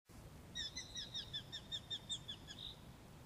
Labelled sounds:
Eurasian Hobby (Falco subbuteo)
- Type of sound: call
- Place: Brandenburg (near Heidesee), Brandenburg, Germany
- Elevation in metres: 50
- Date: 2017-06-23 05:25